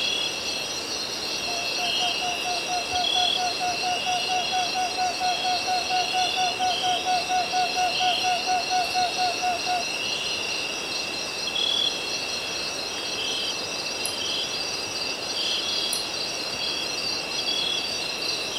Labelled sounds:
Rufescent Screech Owl (Megascops ingens)
- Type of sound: song